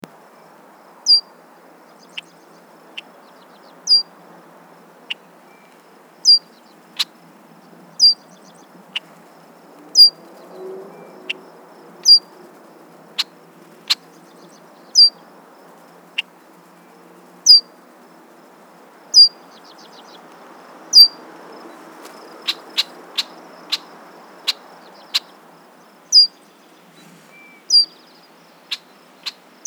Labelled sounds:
Red-winged Blackbird (Agelaius phoeniceus)
- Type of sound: alarm call
- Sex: male
- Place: Fermilab, DuPage County, Illinois, United States
- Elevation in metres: 220
- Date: 2017-06-25 10:45
- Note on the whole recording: Alarm calls given mostly in flight by an adult male on the verge of dive-bombing my head